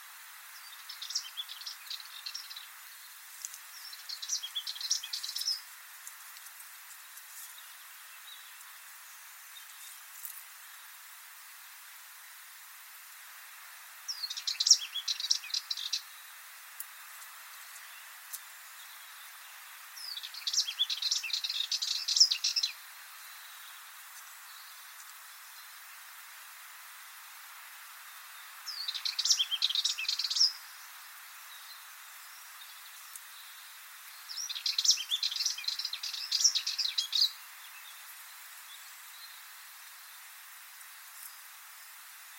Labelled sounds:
Sardinian Warbler (Curruca melanocephala)
- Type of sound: song